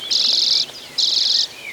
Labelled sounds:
Lesser Redpoll (Acanthis cabaret)
- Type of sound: song
- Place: Dithmarschen (near Heide), Schleswig-Holstein, Germany
- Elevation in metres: 0
- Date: 2019-06-05 19:20